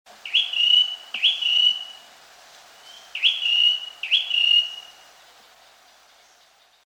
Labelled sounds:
Grey-backed Tailorbird (Orthotomus derbianus)
- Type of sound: song
- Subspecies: derbianus
- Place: Angat, Luzon, Philippines
- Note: ID based on my recording from Mt Makiling